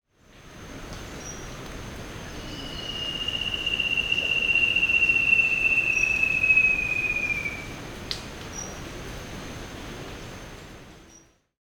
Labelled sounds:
Little Bronze Cuckoo (Chrysococcyx minutillus)
- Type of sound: song
- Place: Daintree National Park, Queensland, Australia
- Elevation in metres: 80
- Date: 2013-11-04 08:00
- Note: Descending trill